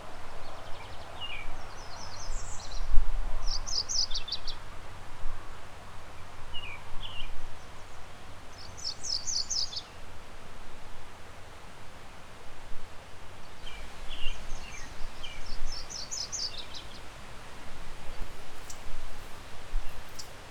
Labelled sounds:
MacGillivray's Warbler (Geothlypis tolmiei)
- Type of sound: song